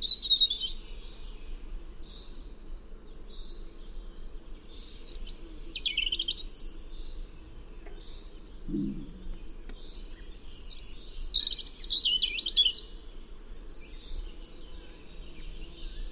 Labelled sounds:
European Robin (Erithacus rubecula)
- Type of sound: song